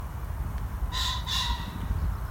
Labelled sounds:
Common Pheasant (Phasianus colchicus)
- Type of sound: call
- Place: Ashton Farm, Highland Council, Scotland, United Kingdom
- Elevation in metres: 30
- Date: 2020-04-13 16:00